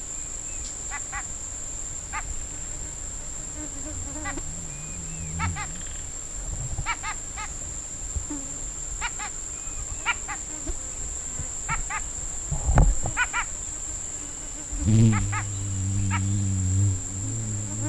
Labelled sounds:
Campina Thrush (Turdus arthuri)